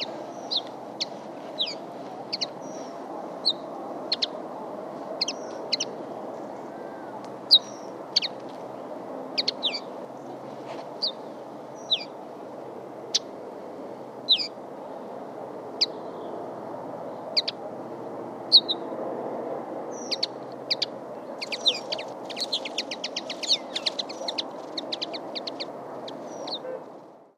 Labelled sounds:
Common Linnet (Linaria cannabina)